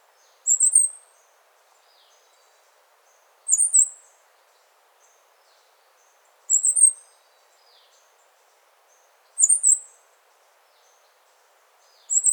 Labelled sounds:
Wrenthrush (Zeledonia coronata)
- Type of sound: song